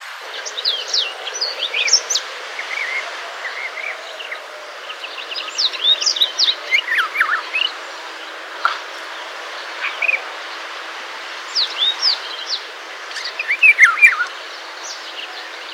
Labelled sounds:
Yellow-fronted Canary (Crithagra mozambica)
- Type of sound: song
- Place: Livingstone Beach Resort, Bagamoyo, Pwani Region, Tanzania
- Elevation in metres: 10
- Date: 2018-12-15 07:00
- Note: Close to the beach and saltpans. Thanks to James Bradley for ID-assistance on this one!